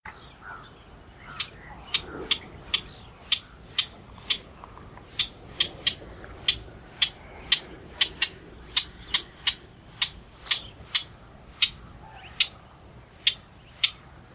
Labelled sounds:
Clamorous Reed Warbler (Acrocephalus stentoreus)
- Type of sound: call
- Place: Tekkatte, Udupi, Karnataka, India
- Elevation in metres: 10
- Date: 2015-12-16 08:30